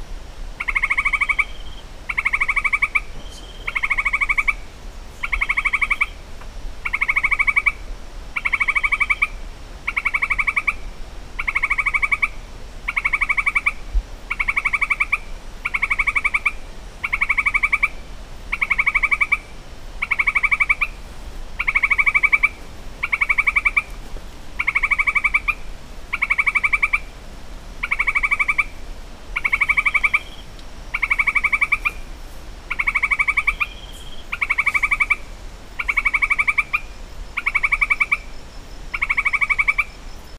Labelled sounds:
White-crowned Tapaculo (Scytalopus atratus)
- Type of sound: song